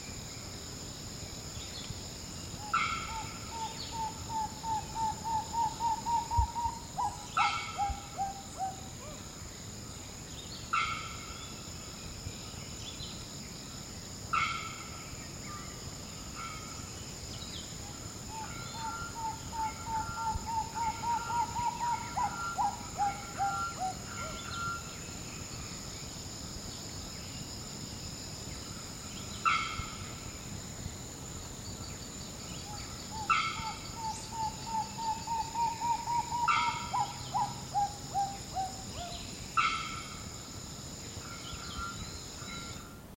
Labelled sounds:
Short-tailed Antthrush (Chamaeza campanisona)
- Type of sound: song